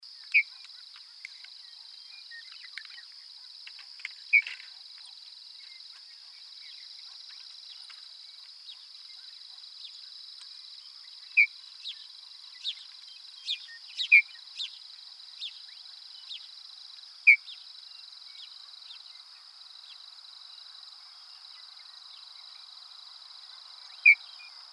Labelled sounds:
Western Meadowlark (Sturnella neglecta)
- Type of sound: call
- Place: Madera, Madera, Chihuahua, Mexico
- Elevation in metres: 2000
- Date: 2013-08-11 06:36